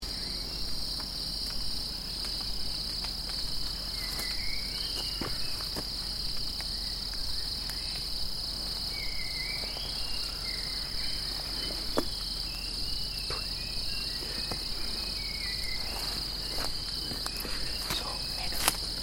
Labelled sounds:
Puff-throated Babbler (Pellorneum ruficeps)
- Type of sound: song
- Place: Protection forest, first point count on forest edge, Laos university demostration forest, Vientiane Prefecture, Laos
- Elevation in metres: 240
- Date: 2018-11-08 06:30
- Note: I heard a pair singing from understory on forest edge. I consider that the recording distance was probably 20 meters